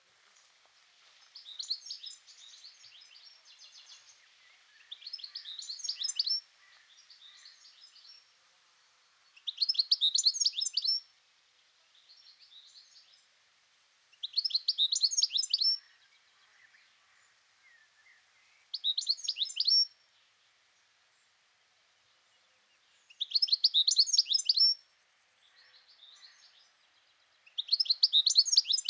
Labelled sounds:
European Goldfinch (Carduelis carduelis)
- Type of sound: duet
- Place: Arrondissement de Montbard (near Mussy-la-Fosse), Côte-d'Or, Bourgogne-Franche-Comté, France
- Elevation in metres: 260
- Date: 2023-06-23 09:00
- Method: in the hand